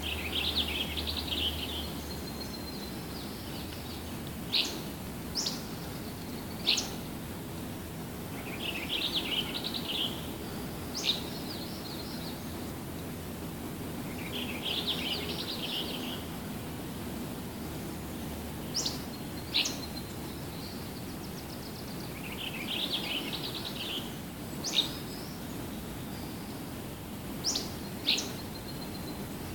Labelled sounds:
Purple Finch (Haemorhous purpureus)
- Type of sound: song